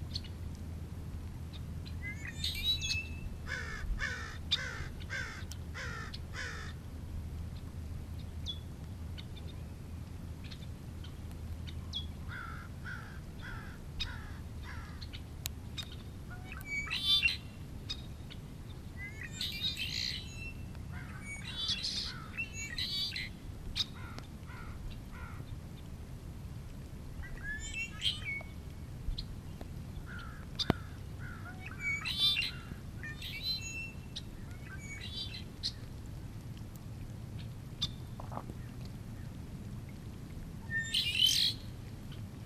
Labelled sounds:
Red-winged Blackbird (Agelaius phoeniceus)
- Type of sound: song